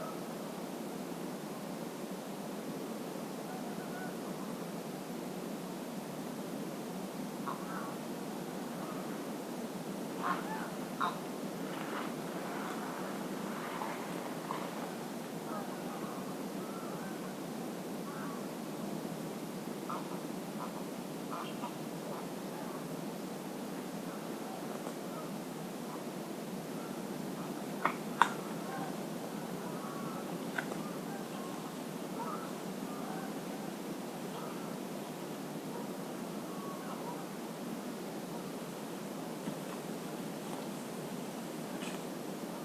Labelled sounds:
Greylag Goose (Anser anser)
- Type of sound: flight call